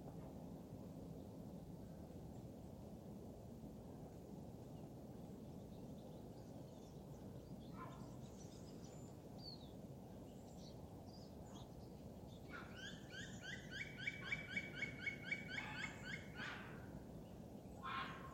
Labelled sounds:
Black Woodpecker (Dryocopus martius)
- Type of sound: call